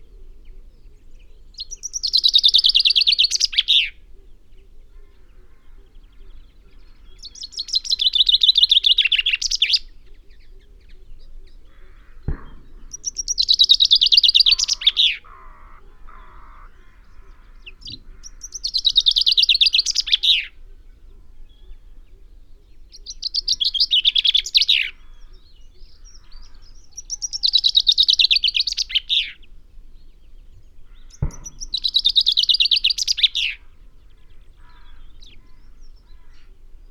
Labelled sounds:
Common Chaffinch (Fringilla coelebs)
- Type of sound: song